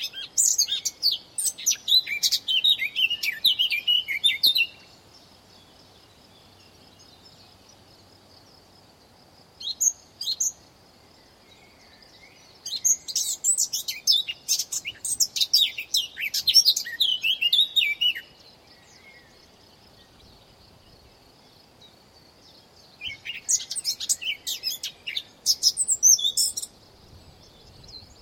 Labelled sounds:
Eurasian Blackcap (Sylvia atricapilla)
- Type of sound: song